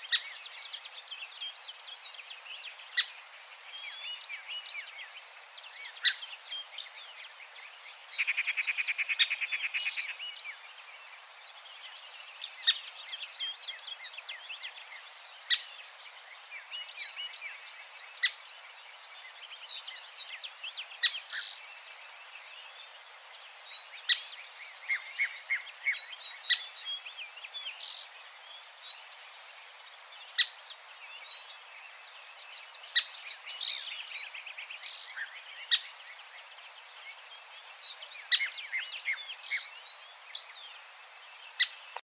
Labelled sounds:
Scissor-tailed Flycatcher (Tyrannus forficatus)
- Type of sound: call